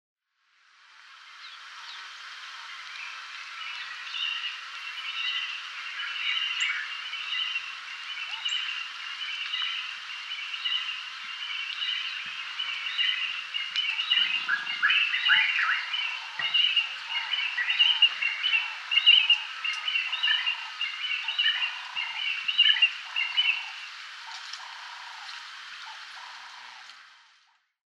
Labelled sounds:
Shelley's Francolin (Scleroptila shelleyi)
- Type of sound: song
- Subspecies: whytei
- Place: Mutinondo Wilderness area, Northern Province, Zambia
- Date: 2016-09-12 18:00